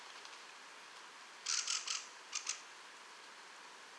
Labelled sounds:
Common Moorhen (Gallinula chloropus)
- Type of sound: nocturnal flight call
- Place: Théville, Manche, Normandie, France
- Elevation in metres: 70
- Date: 2020-04-13 02:30